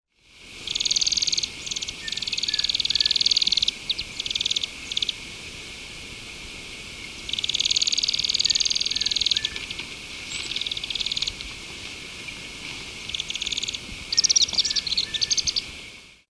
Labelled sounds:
Chestnut-winged Cinclodes (Cinclodes albidiventris)
- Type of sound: call, flight call, song
- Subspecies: albidiventris
- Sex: female, male
- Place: Napo: N of Papallacta, Ecuador
- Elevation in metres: 4090